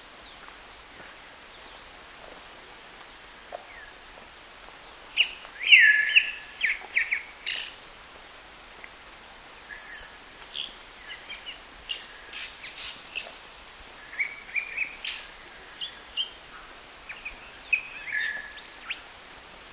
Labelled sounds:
Wetar Oriole (Oriolus finschi)
- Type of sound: song